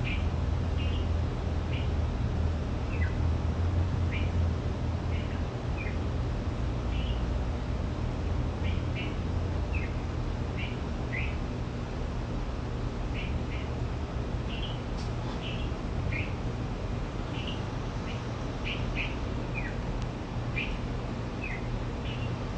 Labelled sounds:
Red-vented Bulbul (Pycnonotus cafer)
- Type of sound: song